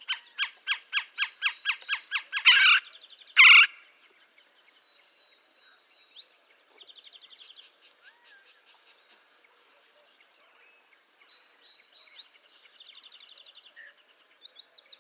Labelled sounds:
Gila Woodpecker (Melanerpes uropygialis)